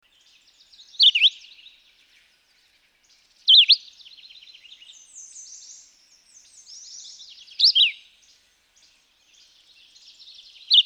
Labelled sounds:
Philadelphia Vireo (Vireo philadelphicus)
- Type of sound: song
- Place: Brassey Road, British Columbia, Canada
- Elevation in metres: 850
- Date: 2014-05-31 08:00
- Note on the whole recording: natural vocalization; song from a bird perched near the top of a medium height aspen at the edge of a second growth aspen grove with a decent amount of undergrowth